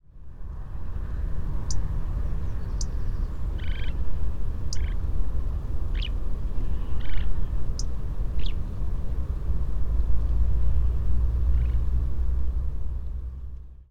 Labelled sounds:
Eurasian Skylark (Alauda arvensis)
- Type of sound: flight call
- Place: Bonchurch Down, nr Ventnor, Isle of Wight, England, United Kingdom
- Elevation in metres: 220
- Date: 2021-11-03 08:30